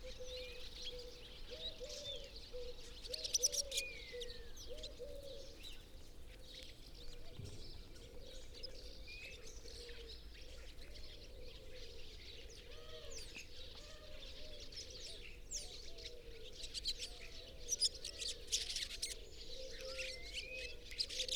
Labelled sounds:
Barn Swallow (Hirundo rustica)